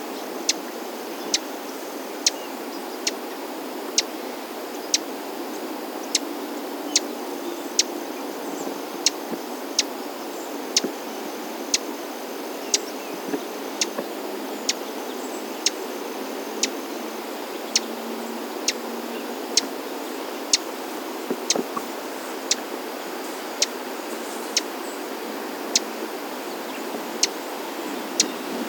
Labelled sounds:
Lincoln's Sparrow (Melospiza lincolnii)
- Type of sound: call
- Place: Hyland Lake Park Reserve - Recreation Area (near Bloomington), Hennepin County, Minnesota, United States
- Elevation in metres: 260
- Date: 2023-09-29 12:00